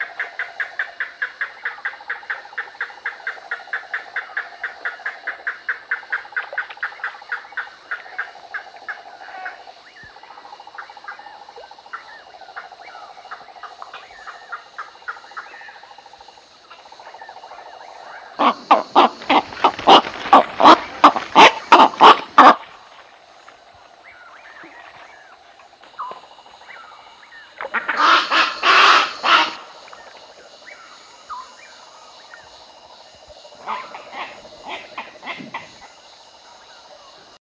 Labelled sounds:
Black-crowned Night Heron (Nycticorax nycticorax)